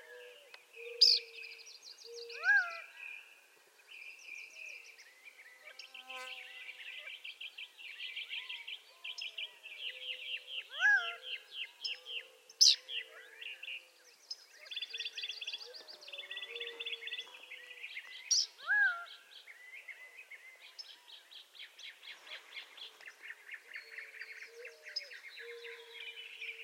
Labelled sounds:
Blue Grosbeak (Passerina caerulea)
- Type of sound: call